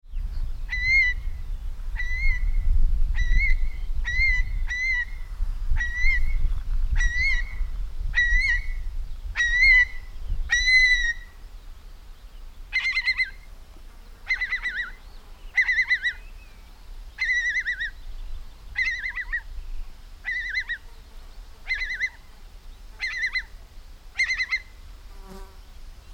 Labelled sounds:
Eurasian Curlew (Numenius arquata)
- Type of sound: alarm call
- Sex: female, male
- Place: Gmina Lipowiec Kościelny (near Głużek), mławski, mazowieckie, Poland
- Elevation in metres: 110
- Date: 2017-05-22 12:30
- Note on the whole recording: Female in the foreground. In the background a male with nestlings